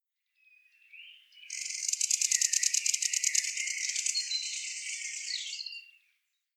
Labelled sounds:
Mistle Thrush (Turdus viscivorus)
- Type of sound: call
- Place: Recklinghausen, Ruhrgebiet, Nordrhein-Westfalen, Germany
- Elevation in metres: 60
- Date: 2016-05-01 17:58